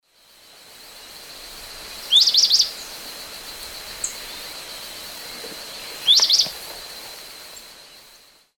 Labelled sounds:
Bran-colored Flycatcher (Myiophobus fasciatus)
- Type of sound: call
- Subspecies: crypterythrus
- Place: Loja: Sozoranga area, Ecuador
- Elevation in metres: 1700